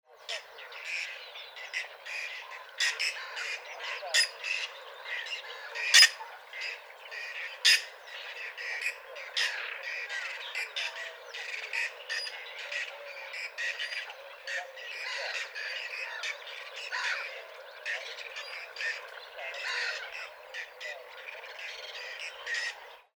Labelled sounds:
Whiskered Tern (Chlidonias hybrida)
- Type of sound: call, flight call
- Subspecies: hybrida
- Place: Gmina Urszulin, Powiat włodawski, lubelskie, Poland
- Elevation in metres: 170
- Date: 2020-05-03 10:30